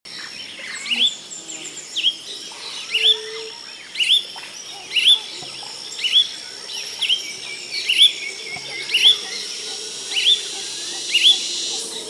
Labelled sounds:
Crimson-backed Tanager (Ramphocelus dimidiatus)
- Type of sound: song
- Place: Cana, Darien Province, Panama
- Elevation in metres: 850
- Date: 2019-05-03 05:41